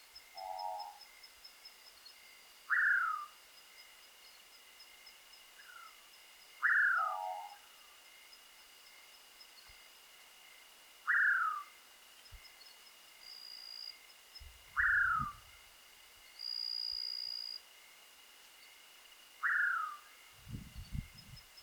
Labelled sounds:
Ocellated Poorwill (Nyctiphrynus ocellatus)
- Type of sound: song